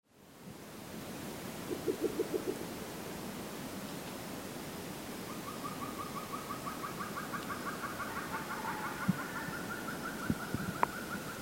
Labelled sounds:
Spectacled Owl (Pulsatrix perspicillata)
- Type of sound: song
- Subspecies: chapmani
- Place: Reserva Natural La Ceiba (Zapotillo - Loja) Cabeza de Toro, Ecuador
- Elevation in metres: 460
- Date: 2014-09-05 05:45